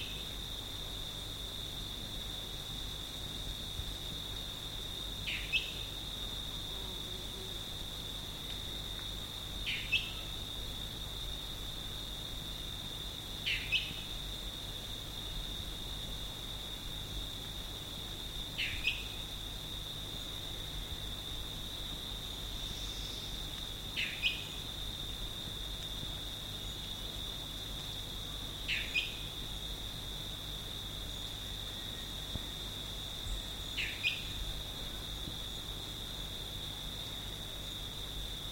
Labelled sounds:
Dwarf Tyrant-Manakin (Tyranneutes stolzmanni)
- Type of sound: song